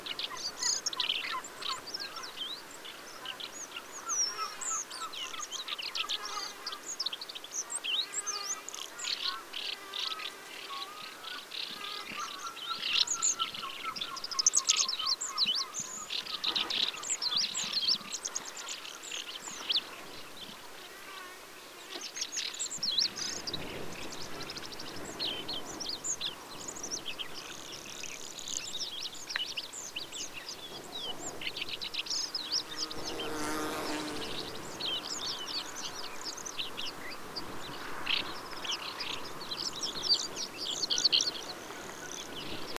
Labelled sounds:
Olive-backed Pipit (Anthus hodgsoni)
- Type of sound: song
- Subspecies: yunnanensis
- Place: Bayankhongorijn Khukh Nuur, Mongolia
- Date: 2013-06-02 14:46